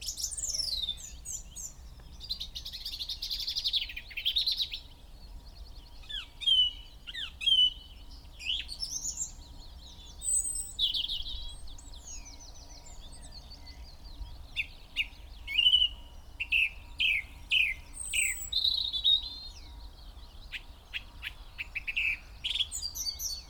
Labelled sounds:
Song Thrush (Turdus philomelos)
- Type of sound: song